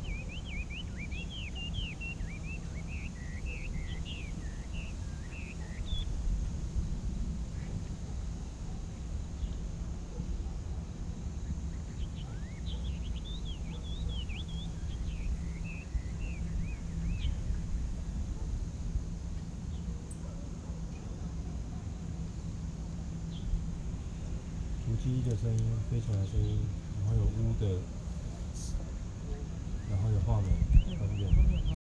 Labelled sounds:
Taiwan Hwamei (Garrulax taewanus)
- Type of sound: alarm call